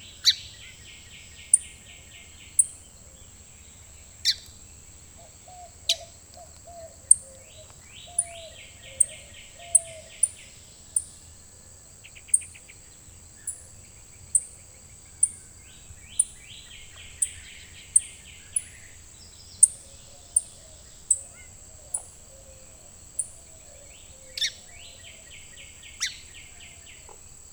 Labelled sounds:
Song Sparrow (Melospiza melodia)
- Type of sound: call